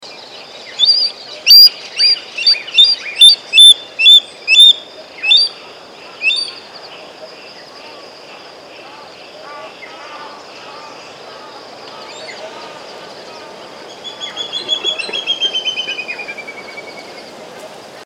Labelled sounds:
Water Thick-knee (Burhinus vermiculatus)
- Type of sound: call
- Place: Chiredzi, Masvingo Province, Zimbabwe
- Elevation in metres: 300
- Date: 2019-12-06 05:00